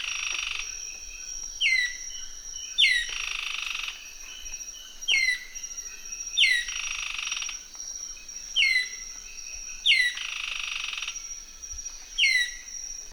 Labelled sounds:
Eastern Woodhaunter (Automolus subulatus)
- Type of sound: song